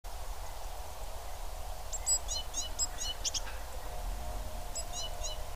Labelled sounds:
Great Tit (Parus major)
- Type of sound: call
- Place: espartinas, sevilla, andalucía, Spain
- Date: 2017-01-13